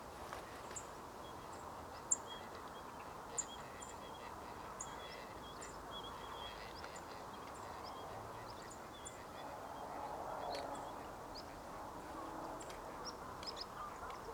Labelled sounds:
Song Thrush (Turdus philomelos)
- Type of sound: flight call
- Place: Wijk bij Duurstede, Wijk bij Duurstede, Utrecht, Netherlands
- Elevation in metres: 4
- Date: 2020-10-11 9:08